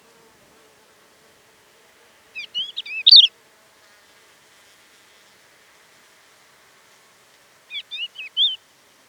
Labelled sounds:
Thekla's Lark (Galerida theklae)
- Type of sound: call, flight call
- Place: Salses-le-Château, Pyrénées-Orientales, Occitanie, France
- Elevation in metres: 170
- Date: 2018-04-21 13:00